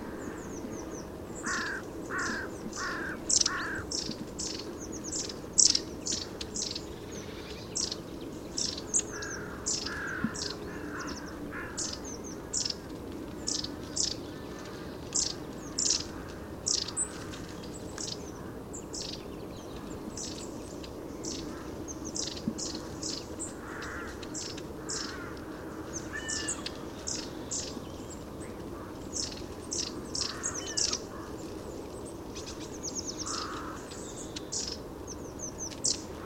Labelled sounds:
Long-tailed Tit (Aegithalos caudatus)